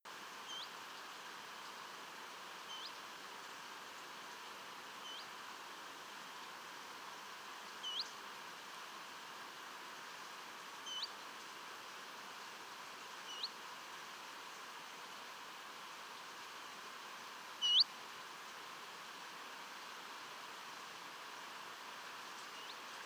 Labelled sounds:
Willow Warbler (Phylloscopus trochilus)
- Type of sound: Nocturnal call, call
- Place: Théville, Manche, Normandie, France
- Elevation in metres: 70
- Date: 2020-04-11 02:30